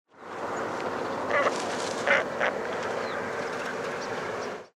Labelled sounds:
Upland Buzzard (Buteo hemilasius)
- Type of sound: call
- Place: Qumalay area, Qinghai, China
- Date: 2019-07-15 14:00
- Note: Grunts of a bird flying of from its perch